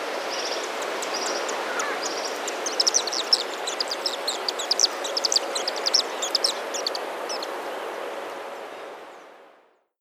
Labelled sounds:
Short-tailed Swift (Chaetura brachyura)
- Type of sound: flight call
- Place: Ancón (near Panamá), Panamá, Panamá, Panama
- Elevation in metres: 10
- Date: 2019-01-31 16:30